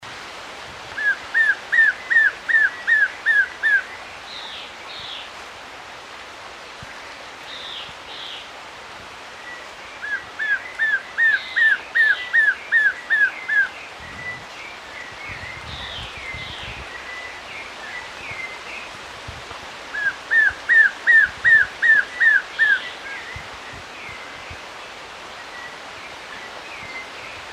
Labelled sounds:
White-bearded Antshrike (Biatas nigropectus)
- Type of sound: song
- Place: Taquaril - Petrópolis - RJ, Brazil
- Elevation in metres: 1100
- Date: 2007-10-28 12:30